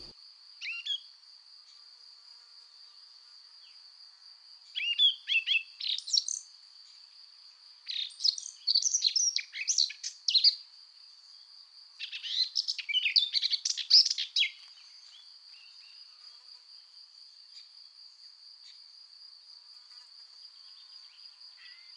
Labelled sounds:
Eurasian Blackcap (Sylvia atricapilla)
- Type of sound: song
- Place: Arrondissement du Blanc (near Prissac), Indre, Centre-Val de Loire, Prissac, l'Âge, France
- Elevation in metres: 110
- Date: 2021-06-13 10:01